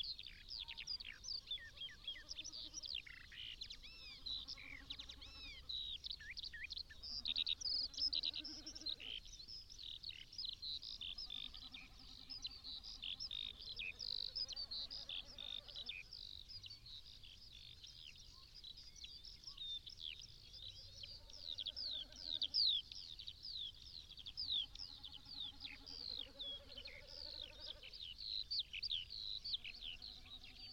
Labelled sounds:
Common Snipe (Gallinago gallinago)